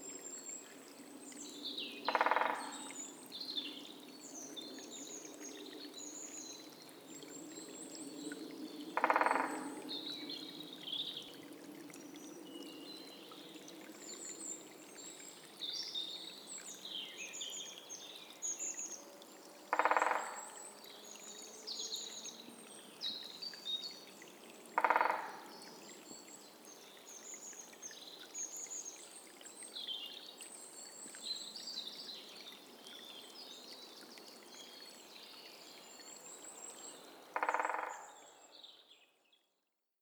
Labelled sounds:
Great Spotted Woodpecker (Dendrocopos major)
- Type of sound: drumming